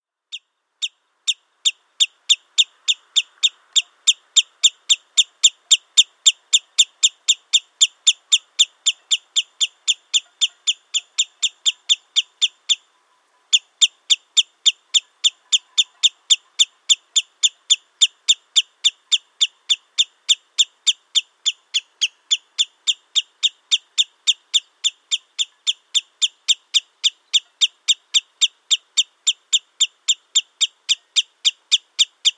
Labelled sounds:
Common Redshank (Tringa totanus)
- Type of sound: alarm call
- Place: Sør-Fron, Oppland, Norway
- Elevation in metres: 800
- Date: 2016-07-17 19:30